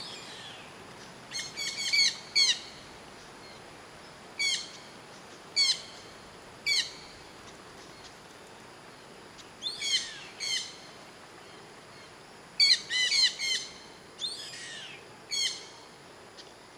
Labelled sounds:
Jandaya Parakeet (Aratinga jandaya)
- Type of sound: call